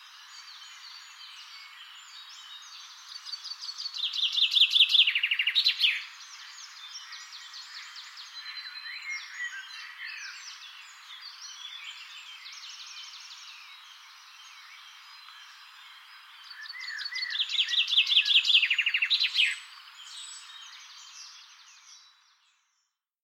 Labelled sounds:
Common Chaffinch (Fringilla coelebs)
- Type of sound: song